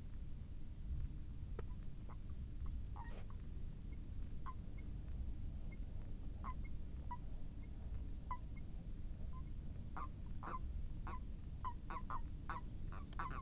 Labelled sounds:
Common Toad (Bufo bufo)
- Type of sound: advertisement call